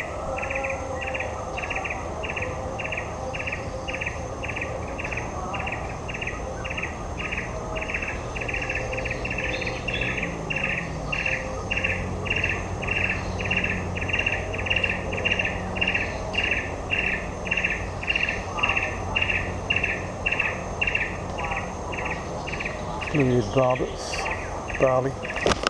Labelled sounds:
Yellow-eared Barbet (Psilopogon australis)
- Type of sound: call